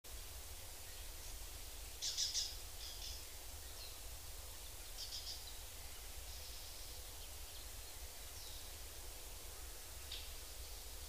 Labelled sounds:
Sardinian Warbler (Curruca melanocephala)
- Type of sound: call
- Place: arroyo algarbe, hinojos, huelva, andalucía, Spain
- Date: 2016-09-20